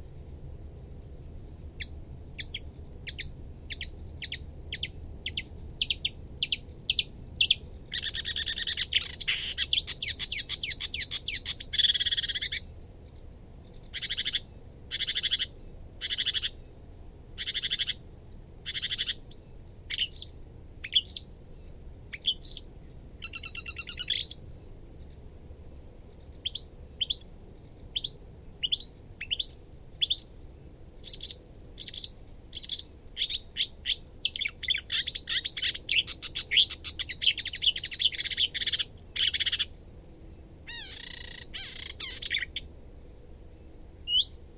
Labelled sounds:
Marsh Warbler (Acrocephalus palustris)
- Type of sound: song